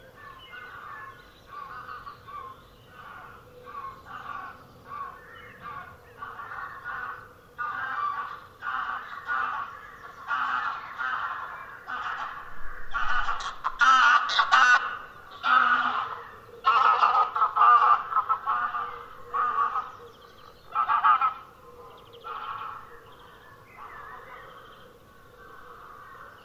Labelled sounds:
Greylag Goose (Anser anser)
- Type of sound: flight call
- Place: Region Hannover (near Uetze), Niedersachsen, Germany
- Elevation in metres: 60
- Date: 2021-05-02 07:15
- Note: Olympus LS-P2 - recording not modified. Birds flying over